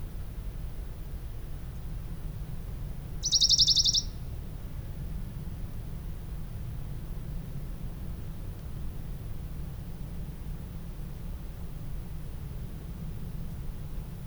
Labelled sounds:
Western Bonelli's Warbler (Phylloscopus bonelli)
- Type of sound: song